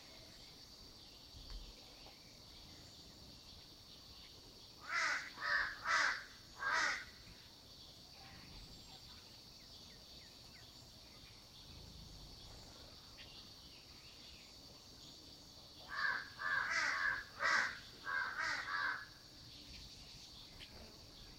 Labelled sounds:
Large-billed Crow (Corvus macrorhynchos)
- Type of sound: call